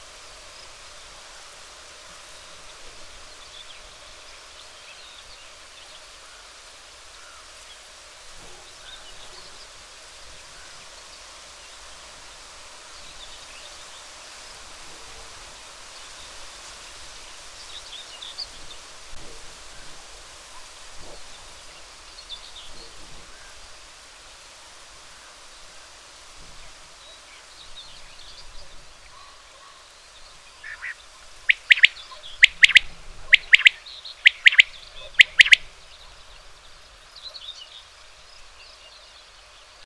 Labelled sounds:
Common Quail (Coturnix coturnix)
- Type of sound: song